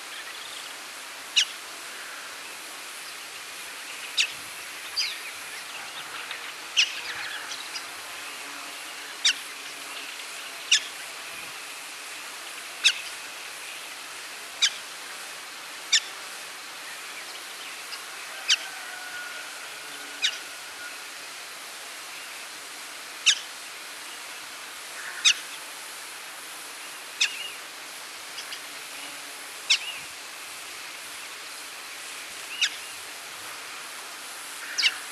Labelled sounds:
Diuca Finch (Diuca diuca)